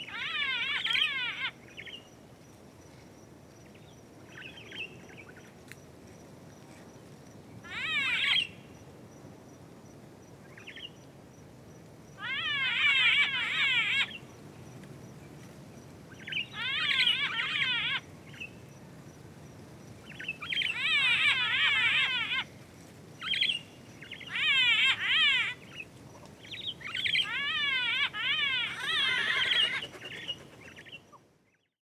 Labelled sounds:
Greater Blue-eared Starling (Lamprotornis chalybaeus)
- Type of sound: call